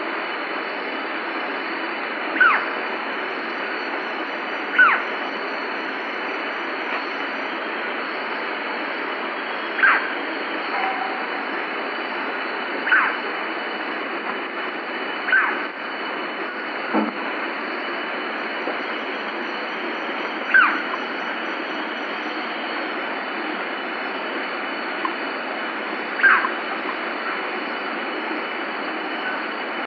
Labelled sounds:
Blyth's Frogmouth (Batrachostomus affinis)
- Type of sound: call